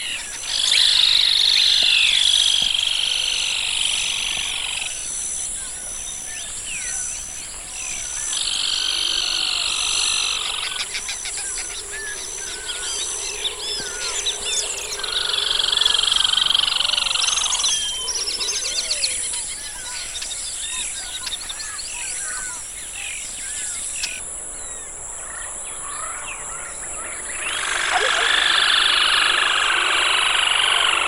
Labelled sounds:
Rusty-flanked Crake (Laterallus levraudi)
- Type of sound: song
- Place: Sanare-Yaracal plains, Falcon, Venezuela
- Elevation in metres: 0
- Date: 1996-06-24 06:00
- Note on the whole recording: ID certainty 100%. (Archiv. tape 20 side B track 6 seq. A)